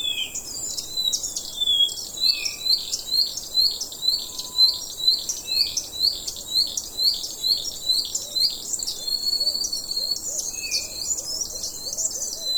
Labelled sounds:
Giant White-eye (Megazosterops palauensis)
- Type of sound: song